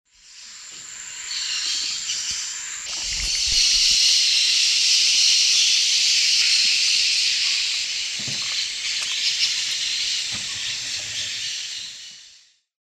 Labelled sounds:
Cobalt-winged Parakeet (Brotogeris cyanoptera)
- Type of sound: call
- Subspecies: cyanoptera
- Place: Orellana: Añangu, s-bank Río Napo, Ecuador
- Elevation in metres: 245
- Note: Moore et al. 2013: Bird Sounds of Ecuador DVD Huge flock at salt lick. Edited